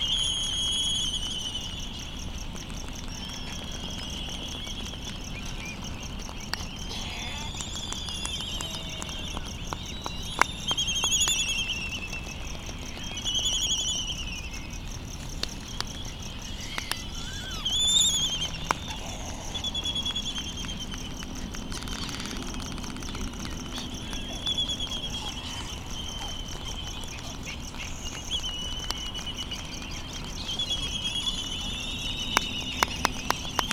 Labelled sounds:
Laysan Albatross (Phoebastria immutabilis)